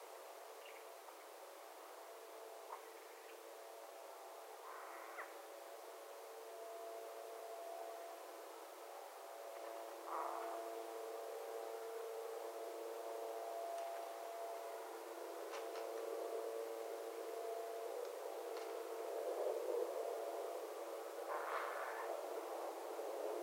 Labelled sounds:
Eurasian Jay (Garrulus glandarius)
- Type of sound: call
- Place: Stadtwald Augsburg, WEST OF LANGES GERÄUMT, Germany
- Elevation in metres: 500
- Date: 2015-08-12 11:00
- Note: in mixed forest -- sound was trapped! -- perhaps near nest. -same birds as XC270121 - XC269952 - XC270116